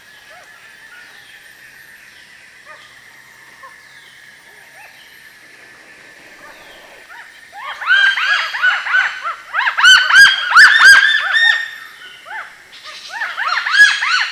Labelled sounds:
Bushy-crested Hornbill (Anorrhinus galeritus)
- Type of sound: call